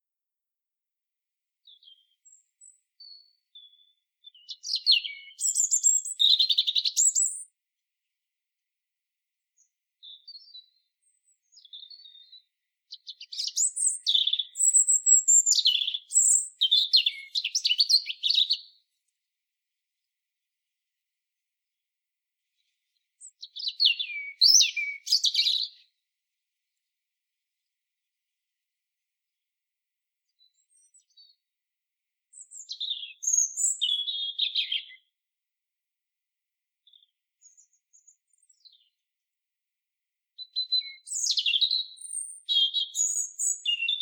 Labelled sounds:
European Robin (Erithacus rubecula)
- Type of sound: song
- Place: Essen-Werden, Ruhrgebiet, Nordrhein-Westfalen, Germany
- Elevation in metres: 90
- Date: 2016-02-07 05:45